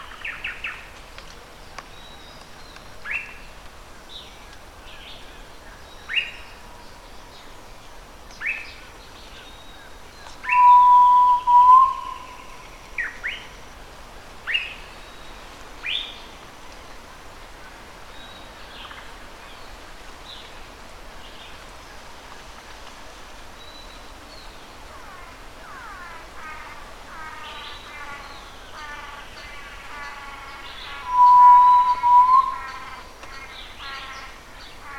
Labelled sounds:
Red-legged Tinamou (Crypturellus erythropus)
- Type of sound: ID certainty 100%. (Archiv. tape 176 side A track 16 seq. D)